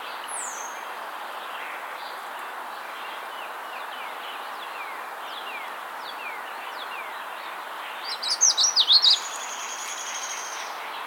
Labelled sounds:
Magnolia Warbler (Setophaga magnolia)
- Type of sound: song